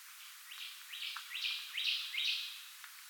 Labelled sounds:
Evergreen Forest Warbler (Bradypterus lopezi)
- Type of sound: song
- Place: Dibililo camp, Mafwemiro forest, Mpwapwa, Dodoma Region, Tanzania
- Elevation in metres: 1972
- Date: 2019-06-04 07:15